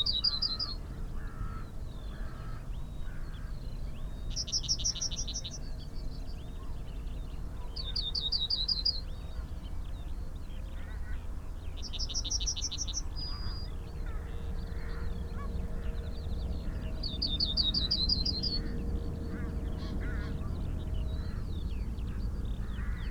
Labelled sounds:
Yellowhammer (Emberiza citrinella)